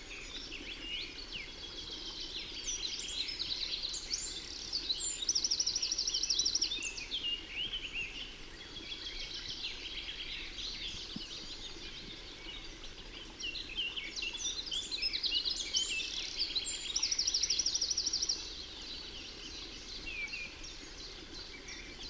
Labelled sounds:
Eurasian Wren (Troglodytes troglodytes)
- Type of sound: song